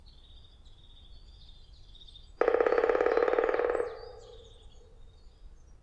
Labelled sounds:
Black Woodpecker (Dryocopus martius)
- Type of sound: drumming
- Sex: male
- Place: Dahme-Spreewald (near Heidesee), Brandenburg, Germany
- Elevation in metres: 50
- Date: 2022-03-17 12:56